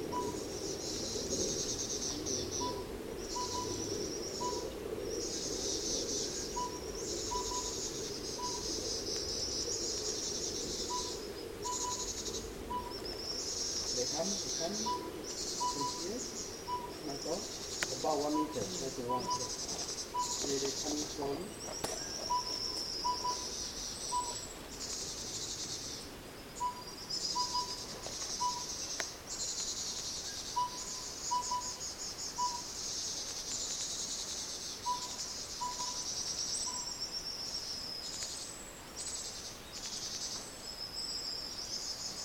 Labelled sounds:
Grey-cheeked Fulvetta (Alcippe morrisonia)
- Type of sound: call